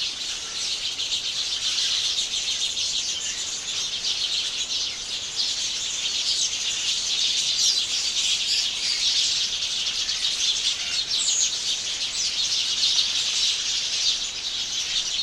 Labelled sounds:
House Sparrow (Passer domesticus)
- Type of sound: call